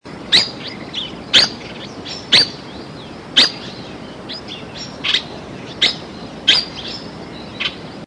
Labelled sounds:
Pale Baywing (Agelaioides fringillarius)
- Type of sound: call
- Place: Porteiras, Altinho, Pernambuco, Brazil
- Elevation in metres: 360
- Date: 2005-12-24 12:00
- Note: open caatinga